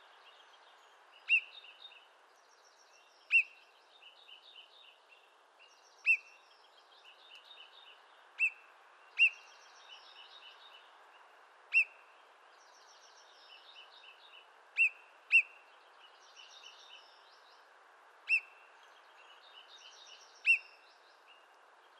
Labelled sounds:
Greater Pewee (Contopus pertinax)